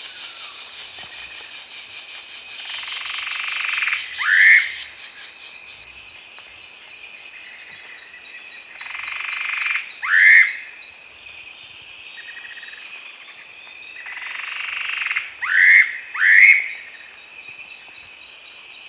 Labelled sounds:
Cryptic Treehunter (Cichlocolaptes mazarbarnetti)
- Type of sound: dawn song